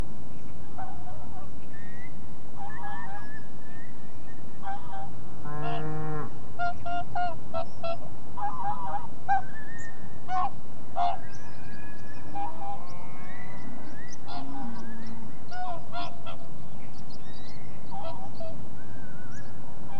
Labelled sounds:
Whooper Swan (Cygnus cygnus)
- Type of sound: flight call
- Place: Ballyvoge, Cork, County Cork, Ireland
- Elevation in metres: 50
- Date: 2021-10-31 08:00